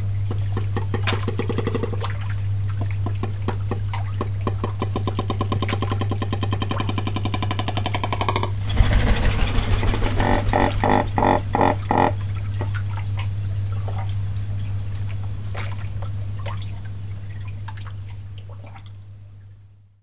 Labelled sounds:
Spotted Shag (Phalacrocorax punctatus)